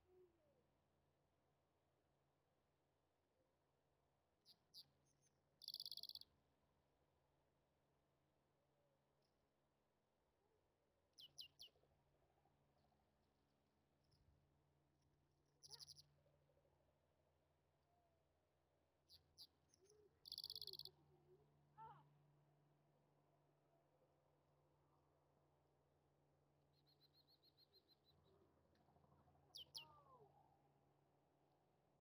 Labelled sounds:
Rufous Grasswren (Amytornis whitei)
- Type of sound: call